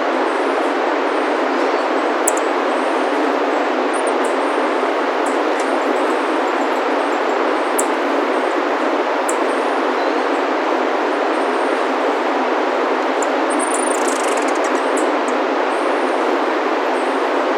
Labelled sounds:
Chestnut-breasted Coronet (Boissonneaua matthewsii)
- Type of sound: call